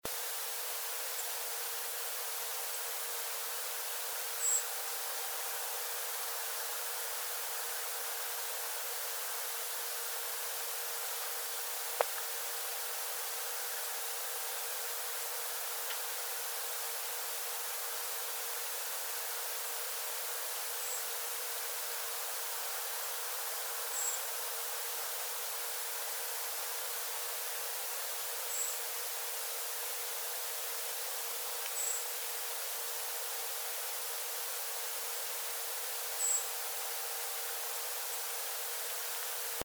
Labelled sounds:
Brown Creeper (Certhia americana)
- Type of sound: call
- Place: Westtown, Chester Co., PA, United States
- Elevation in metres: 10
- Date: 1990-12-25
- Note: Several calls (natural) while foraging in oak-dominated woodland